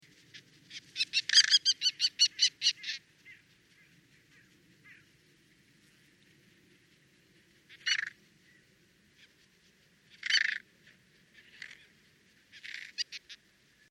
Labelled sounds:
Common Kestrel (Falco tinnunculus)
- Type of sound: call
- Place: Uitkerkse polders, West-Vlaanderen, Belgium
- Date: 2007-09-23 10:30
- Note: In flight, interacting with Carrion Crow